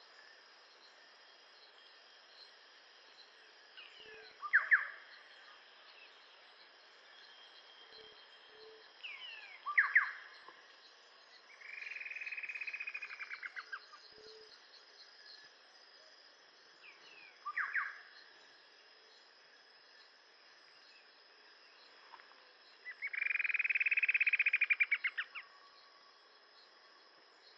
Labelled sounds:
Moustached Wren (Pheugopedius genibarbis)